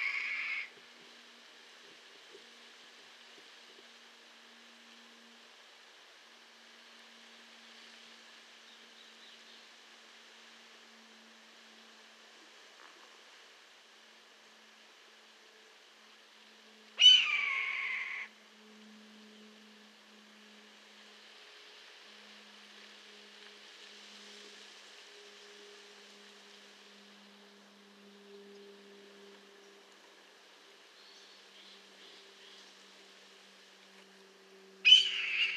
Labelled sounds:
Red-tailed Hawk (Buteo jamaicensis)
- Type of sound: call